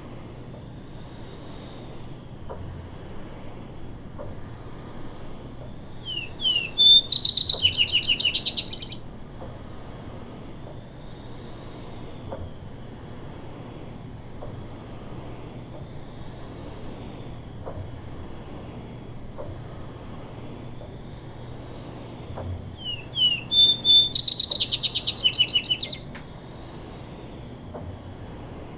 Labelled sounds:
Vesper Sparrow (Pooecetes gramineus)
- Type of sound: song